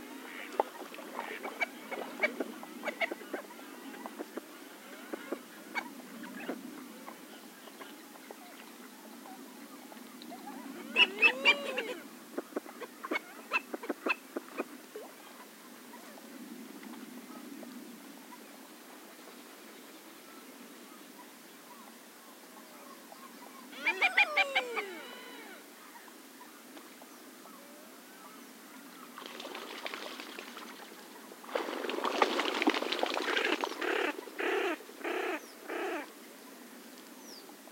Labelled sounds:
Common Pochard (Aythya ferina)
- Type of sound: call